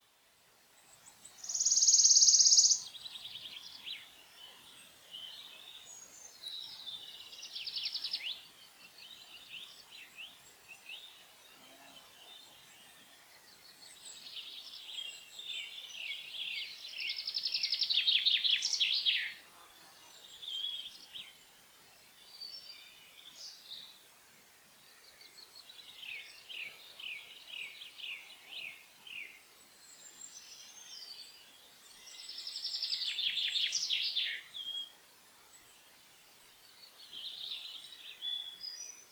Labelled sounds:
Wood Warbler (Phylloscopus sibilatrix)
- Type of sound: call, song
- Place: Haut-Jura, Gex, Ain, France
- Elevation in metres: 1450
- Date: 2014-06-19 11:30
- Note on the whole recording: A pair calling, singing